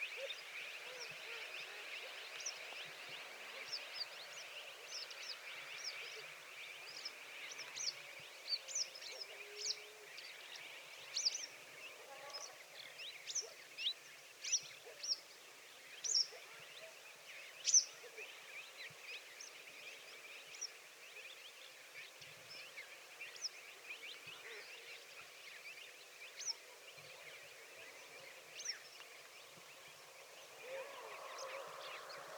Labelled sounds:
Western Yellow Wagtail (Motacilla flava)
- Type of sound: flight call
- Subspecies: leucocephala
- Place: Durgun, Khovd, Mongolia
- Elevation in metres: 1200
- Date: 2022-09-03 09:00